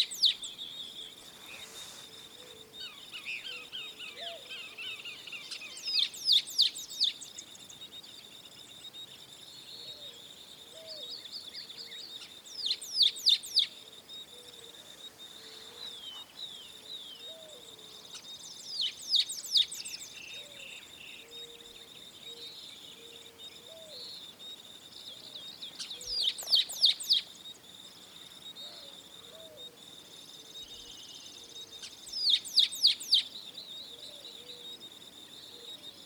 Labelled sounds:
Canyon Towhee (Melozone fusca)